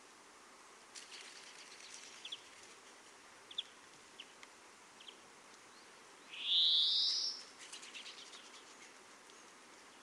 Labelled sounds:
European Greenfinch (Chloris chloris)
- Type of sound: call